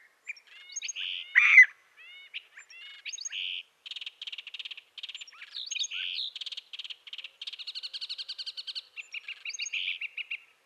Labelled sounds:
Scaled Quail (Callipepla squamata)